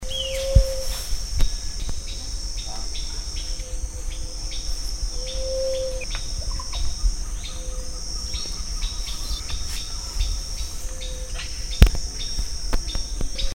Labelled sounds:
Grey-fronted Dove (Leptotila rufaxilla)
- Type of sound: song
- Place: San Jose de Guaviare - Departamento del Guaviare, Colombia
- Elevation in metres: 50
- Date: 2012-06-28 08:05